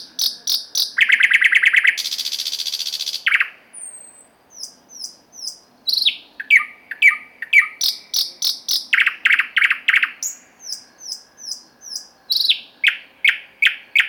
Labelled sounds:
Thrush Nightingale (Luscinia luscinia)
- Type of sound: song